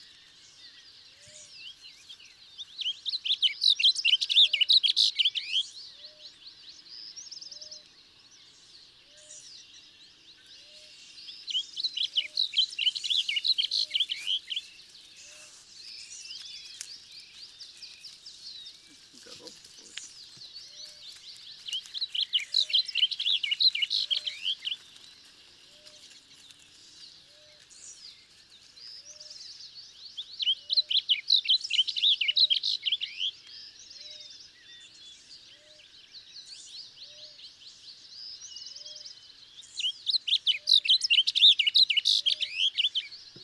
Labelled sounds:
Blue Grosbeak (Passerina caerulea)
- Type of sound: song